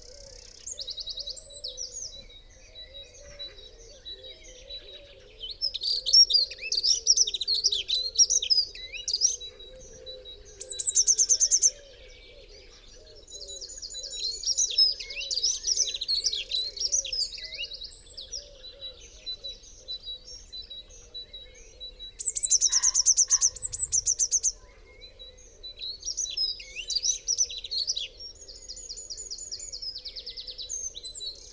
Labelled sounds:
Eurasian Blue Tit (Cyanistes caeruleus)
- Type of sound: call